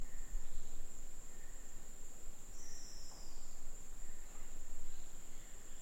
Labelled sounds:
White-crowned Manakin (Pseudopipra pipra)
- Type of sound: call
- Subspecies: pipra
- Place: Iwokrama Road, white sand forest, Guyana
- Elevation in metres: 100
- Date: 2010-03-15 11:44